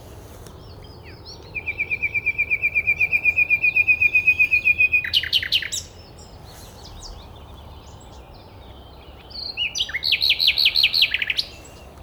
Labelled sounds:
Common Nightingale (Luscinia megarhynchos)
- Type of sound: song